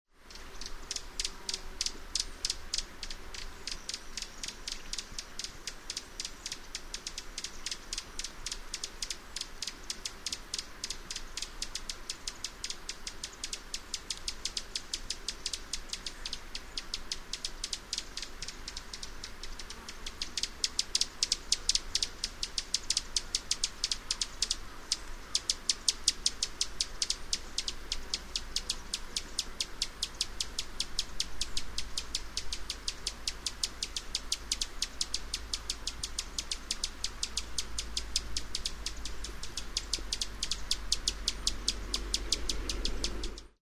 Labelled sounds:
White-eared Hummingbird (Basilinna leucotis)
- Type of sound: call
- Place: Vega del Volcan, San Marcos, Guatemala
- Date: 2024-02-14 16:00